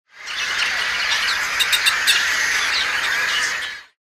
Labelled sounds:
Tricolored Blackbird (Agelaius tricolor)
- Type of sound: call
- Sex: male
- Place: Jacumba Hot Springs, pond and marsh, San Diego County, California, United States
- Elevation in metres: 850
- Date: 2015-04-27 07:49
- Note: four rapid calls from dense colony